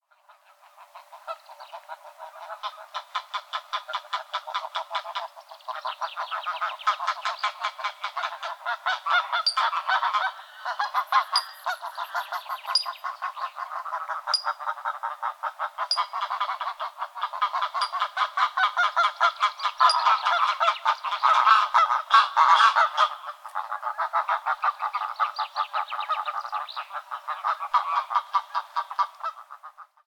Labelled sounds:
Greylag Goose (Anser anser)
- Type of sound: call
- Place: Angelteich Ruesdorfer Moor, Heide, Schleswig-Holstein, Germany
- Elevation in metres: 0
- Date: 2013-03-31 11:06
- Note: Sound was trapped at a big bog pond surrounded by shrubs and some trees, all around meadows